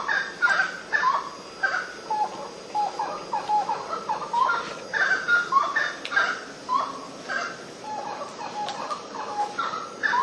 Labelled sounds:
Grey-cowled Wood Rail (Aramides cajaneus)
- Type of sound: song